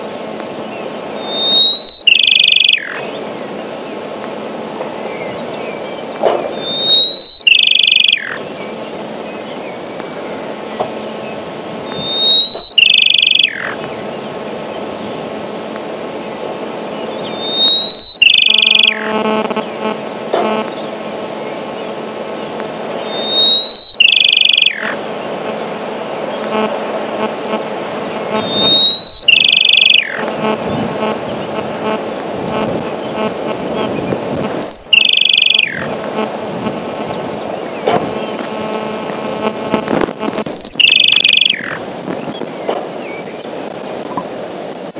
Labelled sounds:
African Rock Pipit (Anthus crenatus)
- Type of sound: song
- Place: Molteno pass, Beaufort West, Western Cape, South Africa
- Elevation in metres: 1100
- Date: 2017-11-16 10:30
- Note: Arp258